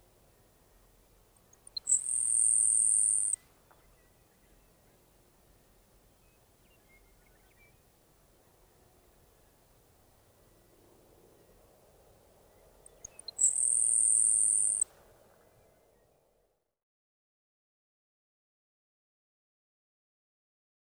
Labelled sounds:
Grasshopper Sparrow (Ammodramus savannarum)
- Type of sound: song